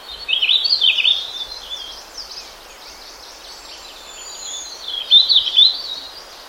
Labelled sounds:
Bianchi's Warbler (Phylloscopus valentini)
- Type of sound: song
- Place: Jiuzhaigou, China
- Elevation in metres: 2300
- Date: 2015-05-29 10:00